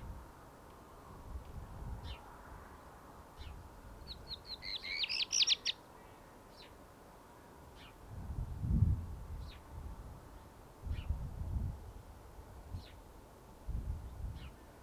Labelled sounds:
Black Redstart (Phoenicurus ochruros)